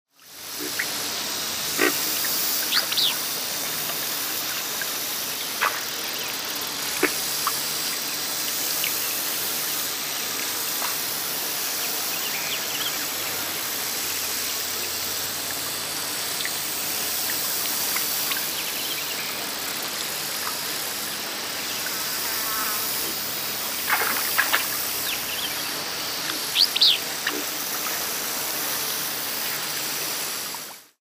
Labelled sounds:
Willow Flycatcher (Empidonax traillii)
- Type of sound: song
- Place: River Lakes Conservation Area near Viera, Brevard Co, Florida, United States
- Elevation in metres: 0
- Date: 2016-09-10 09:51
- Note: "RITZbew" twice, distant bird along river